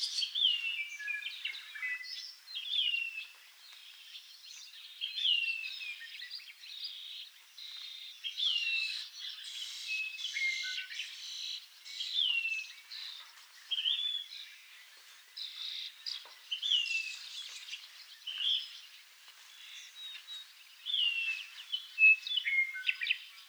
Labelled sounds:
Say's Phoebe (Sayornis saya)
- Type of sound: song